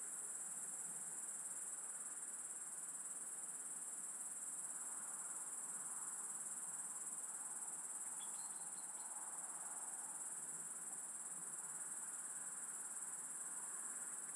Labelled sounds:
Common Blackbird (Turdus merula)
- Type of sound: call